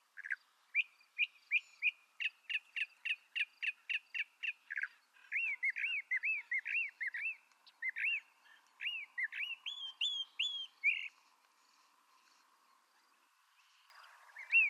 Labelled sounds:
Northern Mockingbird (Mimus polyglottos)
- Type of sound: song